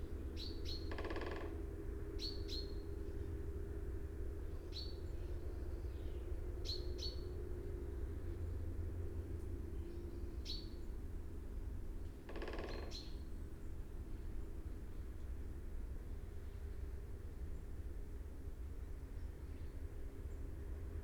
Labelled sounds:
Great Spotted Woodpecker (Dendrocopos major)
- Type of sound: drumming